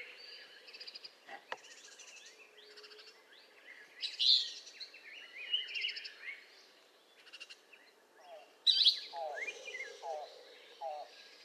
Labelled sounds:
Thick-billed Kingbird (Tyrannus crassirostris)
- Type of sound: call
- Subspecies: pompalis
- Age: adult
- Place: Arroyo La Aduana, Álamos, Sonora, Mexico
- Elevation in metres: 500
- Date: 2019-07-23 10:21
- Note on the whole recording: interval altered at 2:12, 3:12, and 4:17; a variety of energized calls, widely spaced, from more than one bird; calls 2:58 to 3:12 were with quivering wings; chittering after 5:12 as they strafed a flying Buteo plagiatus